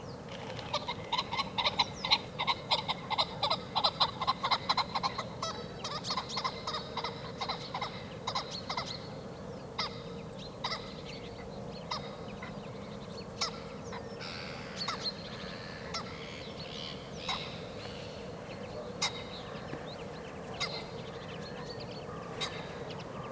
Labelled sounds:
Common Pheasant (Phasianus colchicus)
- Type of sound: call
- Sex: male
- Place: Genêts, Manche, Normandie, France
- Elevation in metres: 10
- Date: 2021-12-02 09:00